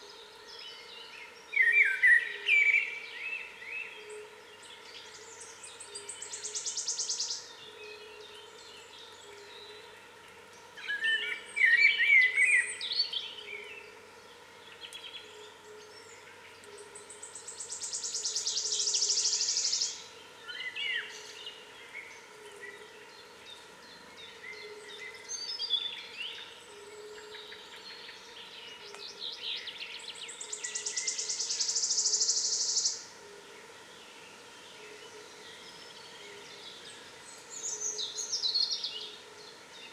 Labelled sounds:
Wood Warbler (Phylloscopus sibilatrix)
- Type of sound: song